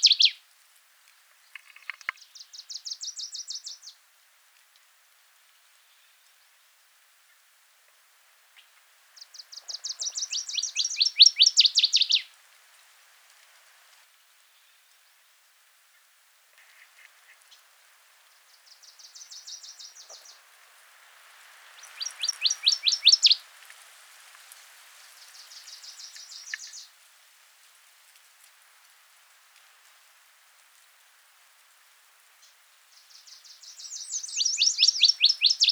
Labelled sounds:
Northern Waterthrush (Parkesia noveboracensis)
- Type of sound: song